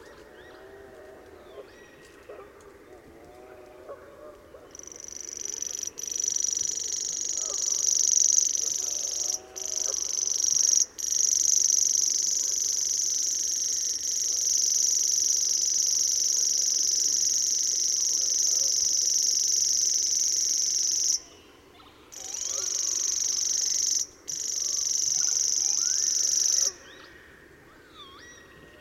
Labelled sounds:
Common Grasshopper Warbler (Locustella naevia)
- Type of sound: song